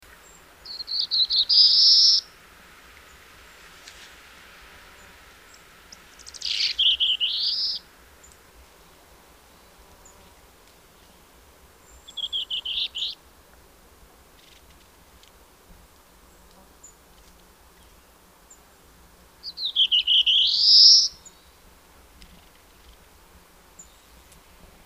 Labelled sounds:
Black-throated Blue Warbler (Setophaga caerulescens)
- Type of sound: song
- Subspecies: cairnsi
- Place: Red Spruce Knob, Pocahontas Co., West Virginia, United States
- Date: 2010-05-03 15:00
- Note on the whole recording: quiet (whisper?) song from a bird singing high in the trees; the variety between strophes in this cut is unusual